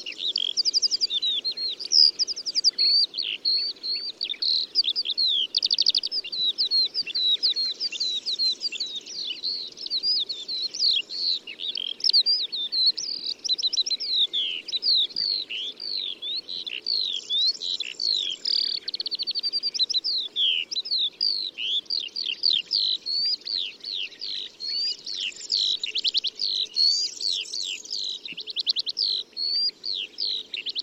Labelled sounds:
Eurasian Skylark (Alauda arvensis)